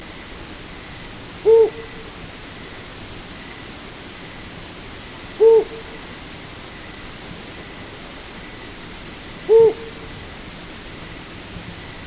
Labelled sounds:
Flammulated Owl (Psiloscops flammeolus)
- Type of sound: call
- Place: Islip Saddle, San Gabriel Mountains, Los Angeles County, California, United States
- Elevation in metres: 2000
- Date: 2017-07-14 22:34